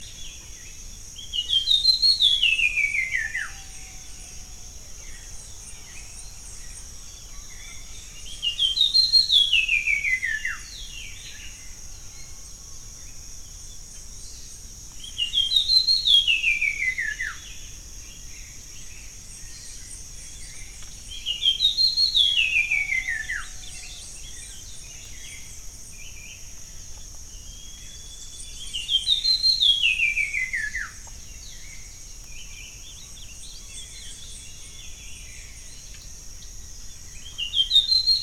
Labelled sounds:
Sumichrast's Wren (Hylorchilus sumichrasti)
- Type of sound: song
- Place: Vega del Sol area, Oaxaca, Mexico
- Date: 2003-04-17 07:00
- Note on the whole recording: ID certainty 100%. (Archiv. tape 168 side B track 43 seq. A)